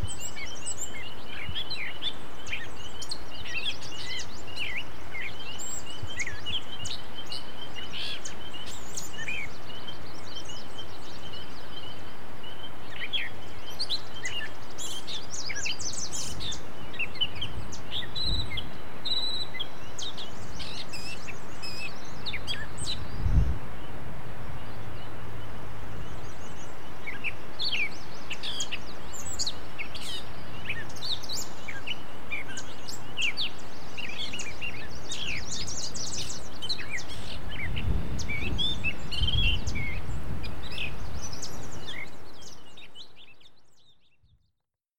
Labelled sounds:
Grey Catbird (Dumetella carolinensis)
- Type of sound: song